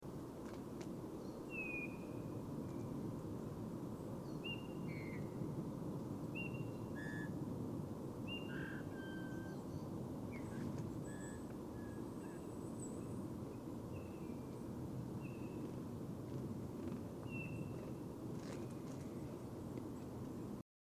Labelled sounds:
Eurasian Bullfinch (Pyrrhula pyrrhula)
- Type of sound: call, song
- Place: Saint-Martin-d'Uriage, Isère, Auvergne-Rhône-Alpes, France
- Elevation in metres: 1100
- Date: 2018-12-30 08:30
- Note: Bouvreuil pivoine un peu plus proche